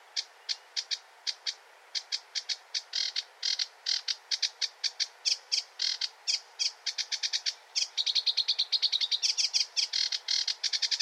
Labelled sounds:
Sedge Warbler (Acrocephalus schoenobaenus)
- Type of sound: song